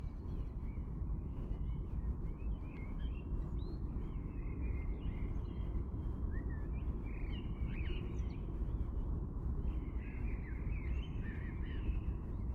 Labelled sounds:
Common Blackbird (Turdus merula)
- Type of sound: song
- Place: Hjörthagen, Sweden
- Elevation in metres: 10
- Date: 2012-03-21
- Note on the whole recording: A distant chorus of birds at dusk